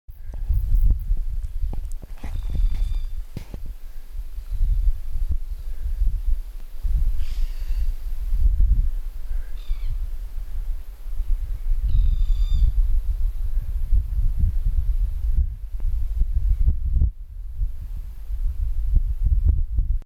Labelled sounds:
Boat-billed Flycatcher (Megarynchus pitangua)
- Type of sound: call
- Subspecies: mexicanus
- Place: Fince de Santa Theresa del Mogoton, Nueva Segovia, Nicaragua
- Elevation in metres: 1500
- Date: 2016-06-16 08:00
- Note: A pair in a riparian corridor between a coffee plantation and disturbed Pine-Oak forest